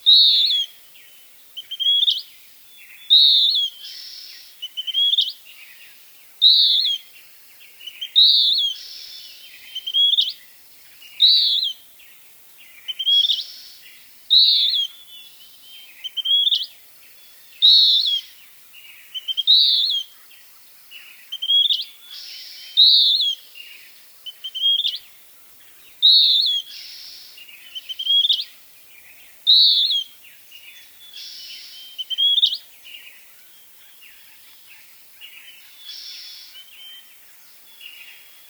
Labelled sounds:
Western Wood Pewee (Contopus sordidulus)
- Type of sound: dawn song